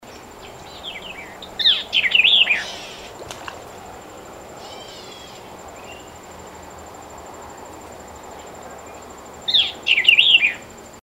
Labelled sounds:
White-eyed Vireo (Vireo griseus)
- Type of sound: song
- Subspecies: maynardi
- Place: Shark Valley, Everglades National Park, Florida, United States
- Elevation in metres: 0
- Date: 2013-04-09 11:30